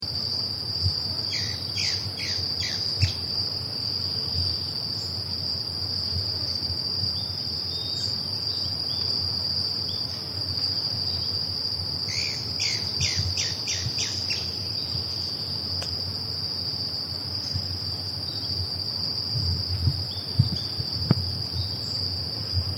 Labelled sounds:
Sclater's Tyrannulet (Phyllomyias sclateri)
- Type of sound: call
- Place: Cañon Verde, Chuquisaca, Bolivia
- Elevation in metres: 1150
- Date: 1992-03-15